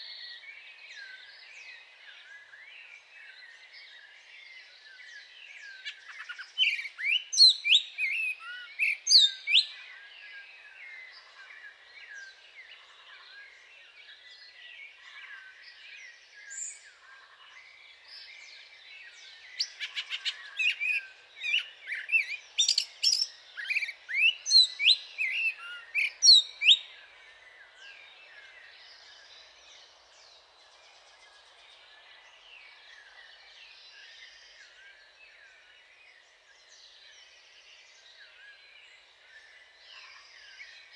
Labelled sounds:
Curve-billed Thrasher (Toxostoma curvirostre)
- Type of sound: song